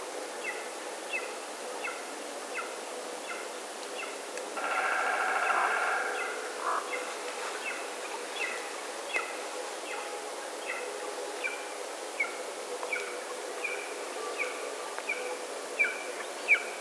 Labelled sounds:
Golden Eagle (Aquila chrysaetos)
- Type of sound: flight call
- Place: Habkern BE, Switzerland
- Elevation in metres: 1500
- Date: 2021-10-01 10:30